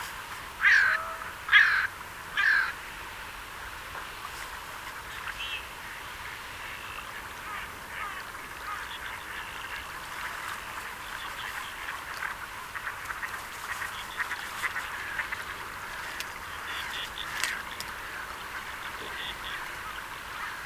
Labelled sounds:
Common Goldeneye (Bucephala clangula)
- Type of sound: song